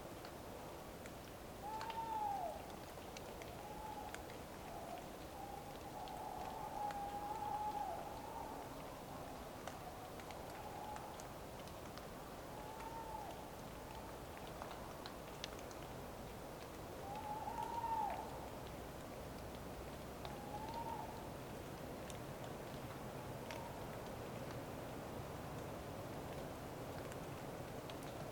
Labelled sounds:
Tawny Owl (Strix aluco)
- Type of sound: song